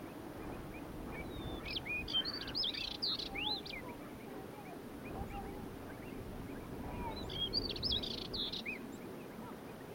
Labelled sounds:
Spectacled Warbler (Curruca conspicillata)
- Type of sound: song
- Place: Saintes-Maries-de-la-Mer, Bouches-du-Rhône, Provence-Alpes-Côte d'Azur, France
- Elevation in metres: 0
- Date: 2019-03-30 07:30